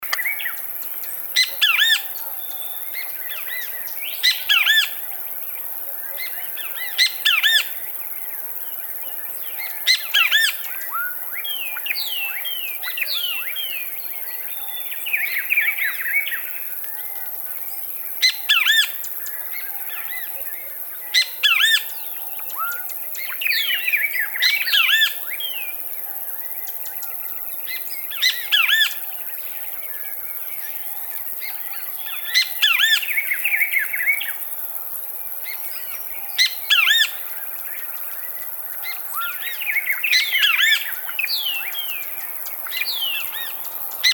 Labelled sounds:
Great Kiskadee (Pitangus sulphuratus)
- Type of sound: song
- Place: La Paz, Departamento de La Paz, Honduras
- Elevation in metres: 600
- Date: 2020-06-22 09:00
- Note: Grabado en las lagunas de oxidación de La Paz, micrófono utilizado: Sennheiser ME66/K6 con windshield Auray WSS-2012 conectado a una Olympus LS-P4